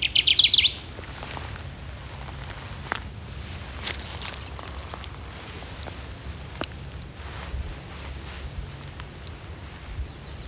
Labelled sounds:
Kirtland's Warbler (Setophaga kirtlandii)
- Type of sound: song